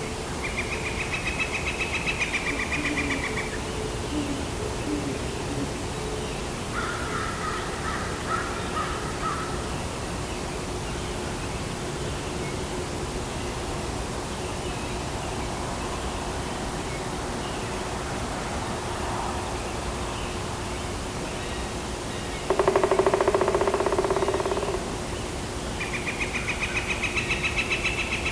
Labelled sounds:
Pileated Woodpecker (Dryocopus pileatus)